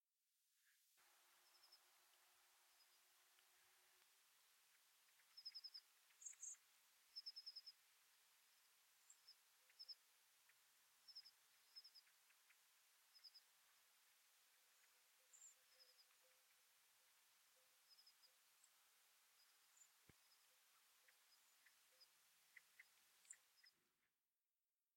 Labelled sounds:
Dunnock (Prunella modularis)
- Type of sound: flight call
- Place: Gänsbrunnen, Thal District, Canton of Solothurn, Switzerland
- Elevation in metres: 950
- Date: 2014-10-03 07:19